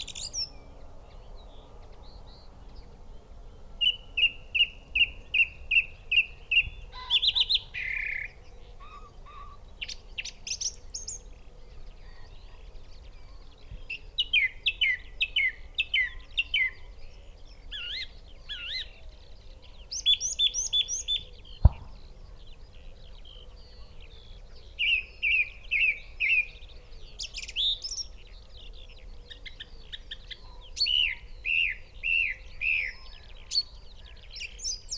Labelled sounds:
Song Thrush (Turdus philomelos)
- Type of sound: song